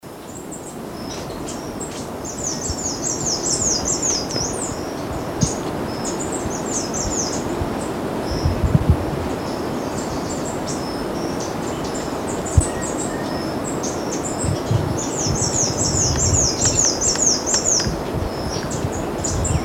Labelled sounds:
Capped Conebill (Conirostrum albifrons)
- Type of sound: song
- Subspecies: atrocyaneum
- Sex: male
- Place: Carchi: Chilma, Ecuador
- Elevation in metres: 2110
- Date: 2002-03-09 17:15